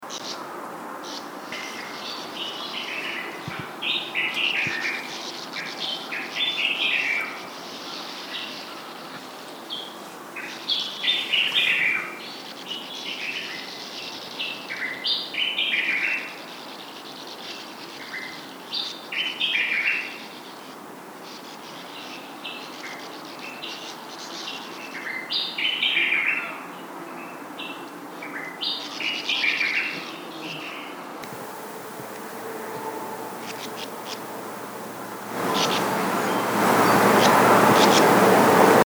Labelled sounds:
Sand Martin (Riparia riparia)
- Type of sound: flight call
- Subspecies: ijimae
- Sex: male
- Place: Lake Furen (site 3) Hokkaido, Japan
- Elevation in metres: 20
- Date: 2013-06-23 18:00
- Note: Edge of the sea, along low cliffs, and feeding just above the forest edge